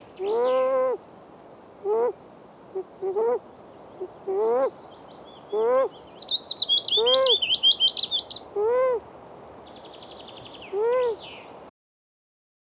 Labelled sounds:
Long-eared Owl (Asio otus)
- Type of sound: call
- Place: Wark Forest, Northumberland, United Kingdom
- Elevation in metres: 260
- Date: 1994-05-26 18:00